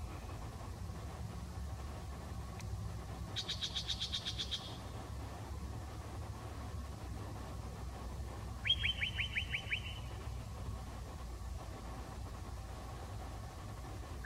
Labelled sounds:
Yellow-breasted Chat (Icteria virens)